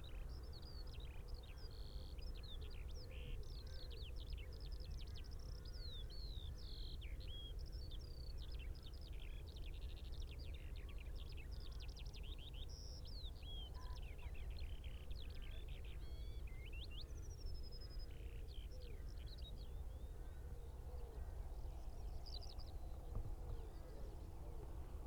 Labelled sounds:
Eurasian Skylark (Alauda arvensis)
- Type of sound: song